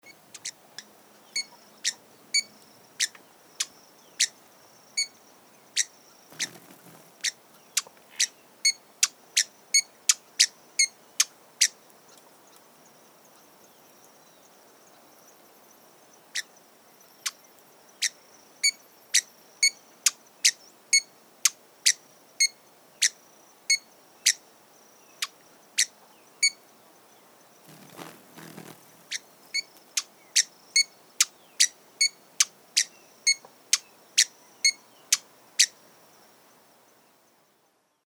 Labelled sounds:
Hooded Visorbearer (Augastes lumachella)
- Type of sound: song
- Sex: male
- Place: Morro do Pai Inácio, Chapada Diamantina, Bahia, Brazil
- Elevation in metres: 1150
- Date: 2002-07-16 17:24
- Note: Campo rupestre. Perched in a small tree. Same Bird as recorded in XC329798